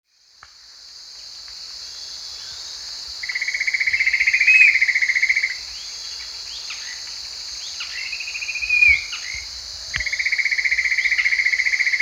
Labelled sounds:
Trilling Gnatwren (Ramphocaenus melanurus)
- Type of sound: song
- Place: Madre Selva, Loreto, Peru
- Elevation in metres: 100